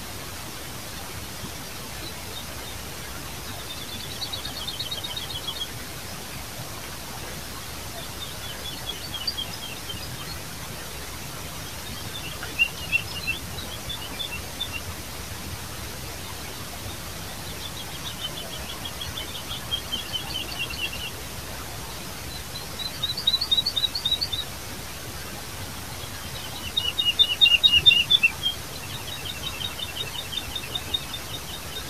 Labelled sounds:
Woodlark (Lullula arborea)
- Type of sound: song